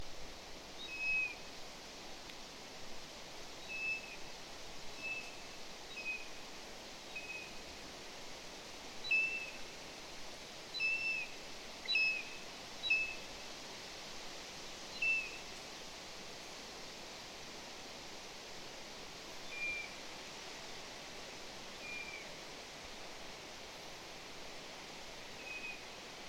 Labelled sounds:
Short-toed Snake Eagle (Circaetus gallicus)
- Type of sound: call
- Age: juvenile
- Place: La Chapelle-Moulière, Vienne, Nouvelle-Aquitaine, France
- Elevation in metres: 110
- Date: 2019-10-12 14:30